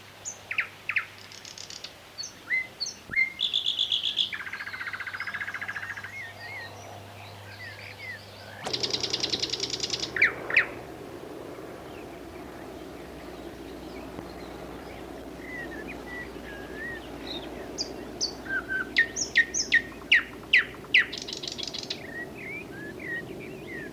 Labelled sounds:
Thrush Nightingale (Luscinia luscinia)
- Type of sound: song